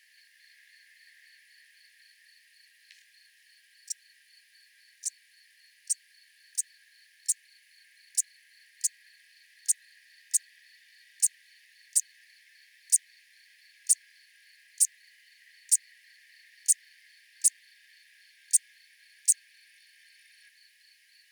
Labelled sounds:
Schmidt's Marbled Bush-cricket (Eupholidoptera schmidti)
- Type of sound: calling song